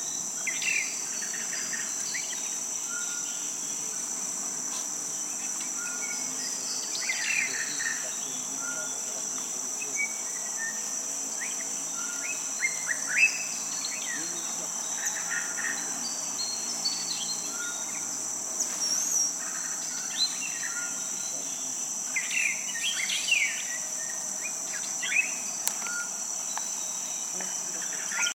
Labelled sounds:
Common Bulbul (Pycnonotus barbatus)
- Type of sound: song